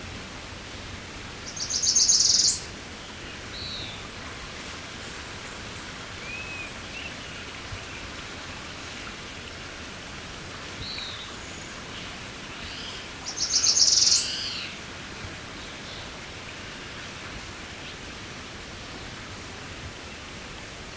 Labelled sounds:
Tropical Parula (Setophaga pitiayumi)
- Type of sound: song
- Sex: male
- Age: adult
- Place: Huachuca Canyon, Ft Huachuca, Arizona, United States
- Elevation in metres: 1700
- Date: 2020-06-21 08:30
- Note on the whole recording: Normalized. Singing from mixed cottonwood/sycamore riparian habitat. Sat still while singing; appeared to carry food when seen. Presumably ssp. pulchra, based on range only